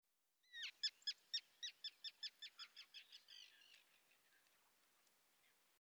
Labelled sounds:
Common Tern (Sterna hirundo)
- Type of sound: call
- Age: adult
- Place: Chong Ming Dong Tan NR, China
- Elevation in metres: 0
- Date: 2019-06-19 13:41
- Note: 连串